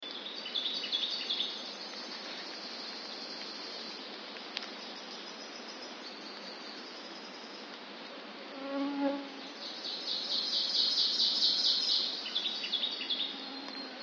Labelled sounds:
Connecticut Warbler (Oporornis agilis)
- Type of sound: song
- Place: Long Lake, Alberta, Canada
- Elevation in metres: 700
- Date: 2013-06-02 07:30